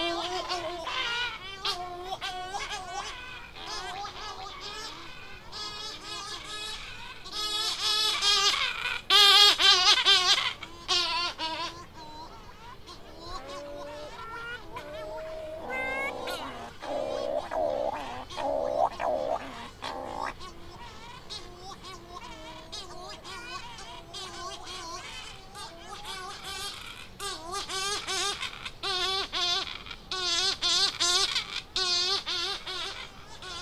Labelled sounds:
Cory's Shearwater (Calonectris borealis)